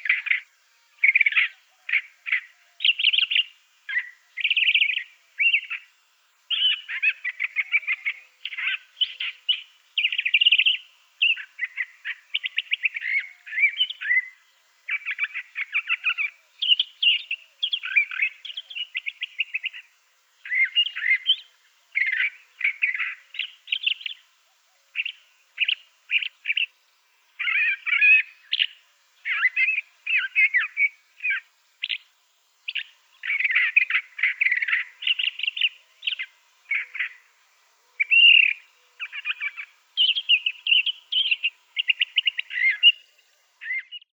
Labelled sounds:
Crissal Thrasher (Toxostoma crissale)
- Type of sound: song